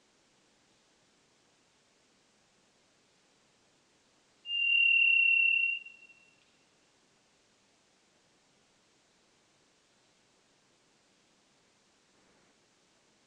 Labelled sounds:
Varied Thrush (Ixoreus naevius)
- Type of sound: song